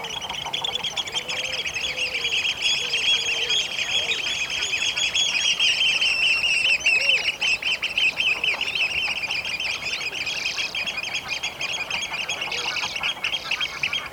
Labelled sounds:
Eurasian Oystercatcher (Haematopus ostralegus)
- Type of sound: display song